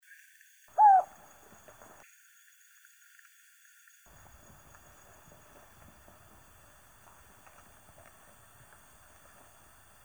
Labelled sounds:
Collared Scops Owl (Otus lettia)
- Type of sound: call, song
- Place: Ban Maka, Kaeng Krachan, Phetchaburi, Thailand
- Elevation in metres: 130
- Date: 2012-11-27 18:30